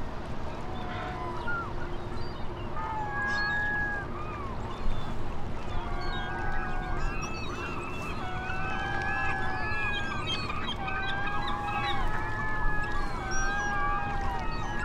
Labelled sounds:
Short-billed Gull (Larus brachyrhynchus)
- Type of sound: call